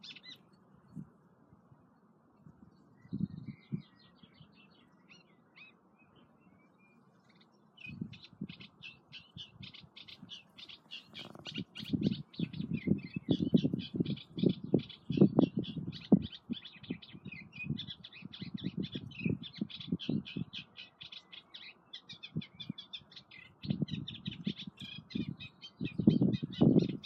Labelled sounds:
Eurasian Reed Warbler (Acrocephalus scirpaceus)
- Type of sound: song